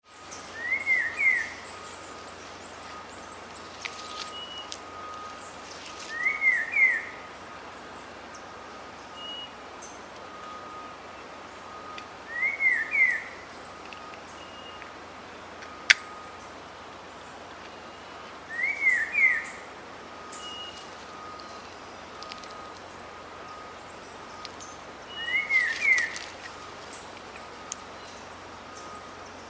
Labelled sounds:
Slate-colored Grosbeak (Saltator grossus)
- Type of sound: song
- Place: El Chaco, Napo, Ecuador
- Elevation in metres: 1600
- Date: 2019-09-01 16:30